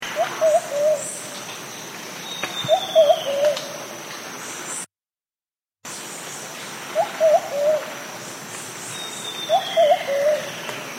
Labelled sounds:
Plumbeous Pigeon (Patagioenas plumbea)
- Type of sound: song
- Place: Andrew's Camp, Noel Kempff Mercado NP, Santa Cruz, Bolivia
- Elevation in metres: 200
- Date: 1994-03-07 8:05